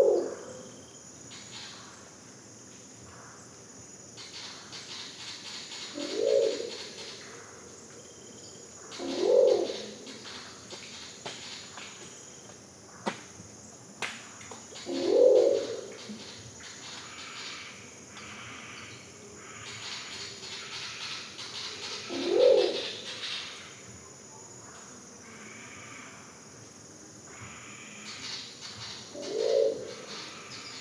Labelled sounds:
Spice Imperial Pigeon (Ducula myristicivora)
- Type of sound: song